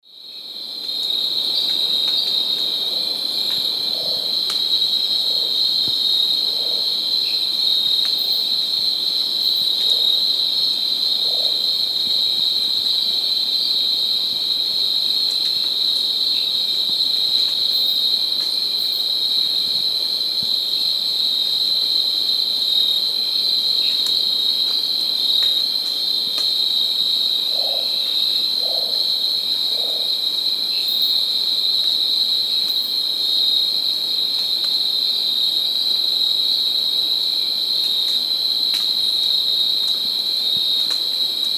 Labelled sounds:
Band-bellied Owl (Pulsatrix melanota)
- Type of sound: call, song
- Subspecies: melanota
- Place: Gualaquiza, Morona Santiago, Ecuador
- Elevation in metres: 1600
- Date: 2014-04-18 19:30
- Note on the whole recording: Helped to identify Juan F. Freile